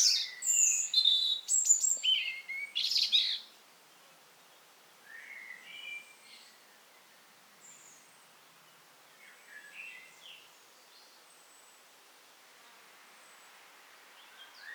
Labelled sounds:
European Robin (Erithacus rubecula)
- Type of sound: song